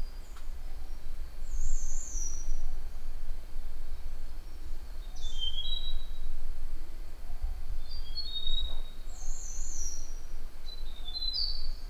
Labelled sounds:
Mountain Tailorbird (Phyllergates cucullatus)
- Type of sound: song